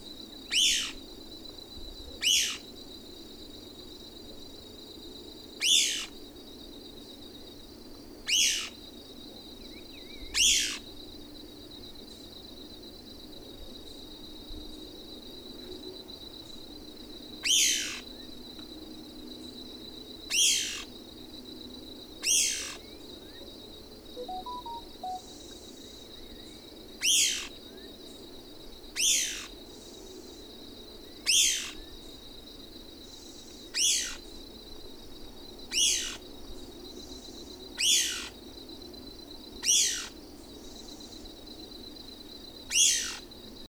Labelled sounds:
Large-tailed Antshrike (Mackenziaena leachii)
- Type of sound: call